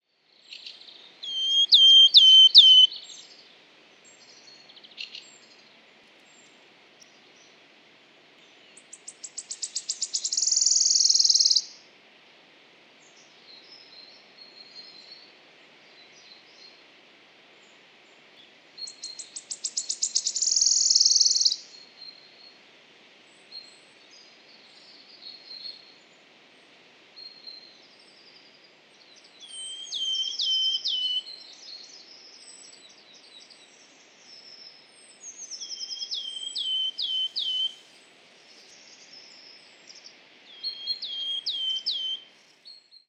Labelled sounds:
Wood Warbler (Phylloscopus sibilatrix)
- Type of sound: song
- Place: Bådahällan, Umeå Municipality, Västerbotten County, Sweden
- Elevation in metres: 0
- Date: 2023-05-10 08:00
- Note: SNR 45dB (ISO/ITU)